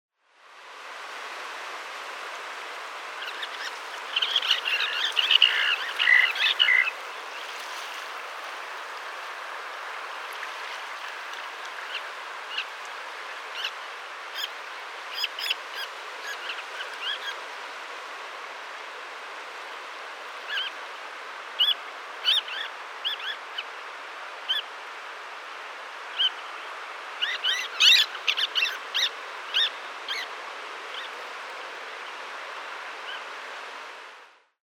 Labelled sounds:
Surfbird (Calidris virgata)
- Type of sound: call
- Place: north jetty, Mission Beach, San Diego County, California, United States
- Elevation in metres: 0
- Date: 2013-04-01 08:32